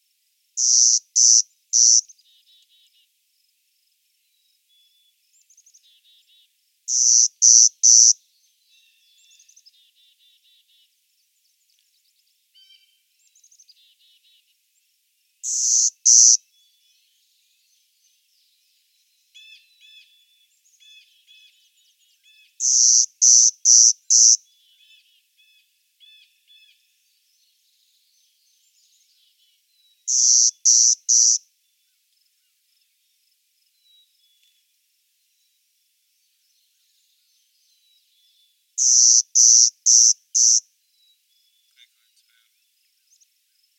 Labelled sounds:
Clay-colored Sparrow (Spizella pallida)
- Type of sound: song